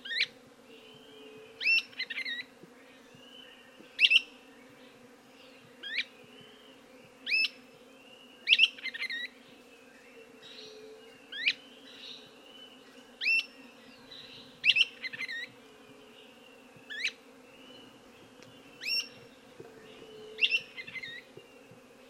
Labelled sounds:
Nutting's Flycatcher (Myiarchus nuttingi)
- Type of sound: dawn song